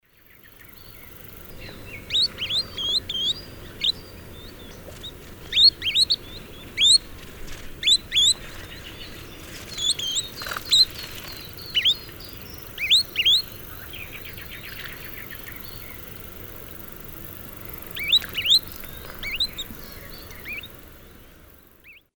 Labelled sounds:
Spotted Sandpiper (Actitis macularius)
- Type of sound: flight calls, calls from ground
- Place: Guayas: "Ecuasal", near Salinas, Santa Elena Peninsula, Ecuador
- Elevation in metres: 10
- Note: Moore et al. 2013: Bird Sounds of Ecuador DVD 3 birds at dusk